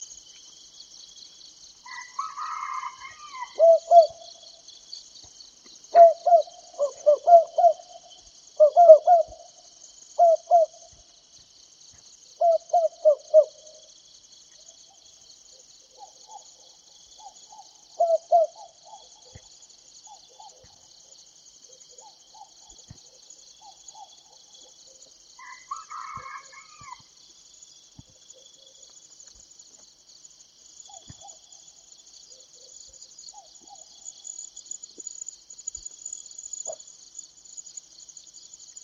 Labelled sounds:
Timor Boobook (Ninox fusca)
- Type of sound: song
- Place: Melihara, near Los Palos, East Timor
- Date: 2005-05-15